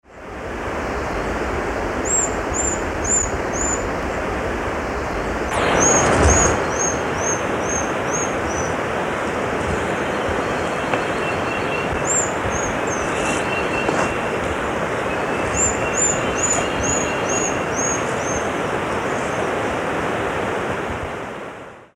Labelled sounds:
Mountain Avocetbill (Opisthoprora euryptera)
- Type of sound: call
- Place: Napo: 4.5 km below Oyacachi, Ecuador
- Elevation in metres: 3100
- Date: 1996-01-12 6:55